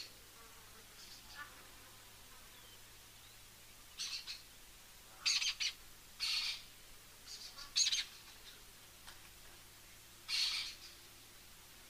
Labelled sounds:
Lesser Kestrel (Falco naumanni)